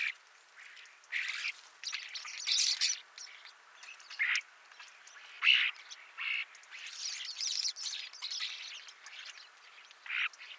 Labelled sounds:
Common Starling (Sturnus vulgaris)